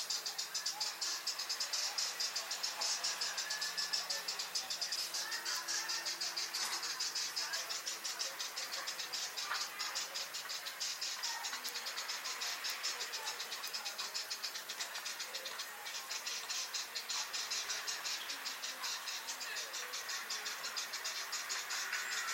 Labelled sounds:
Eurasian Blackcap (Sylvia atricapilla)
- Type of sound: alarm call